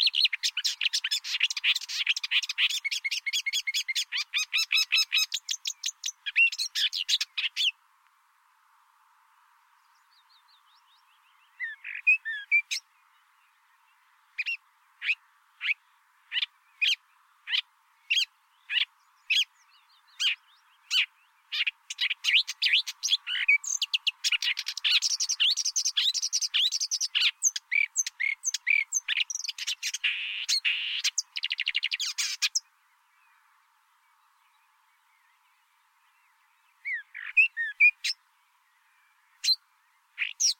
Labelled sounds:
Marsh Warbler (Acrocephalus palustris)
- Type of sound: song